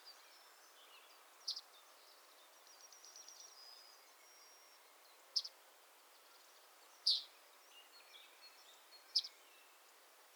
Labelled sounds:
Yellowhammer (Emberiza citrinella)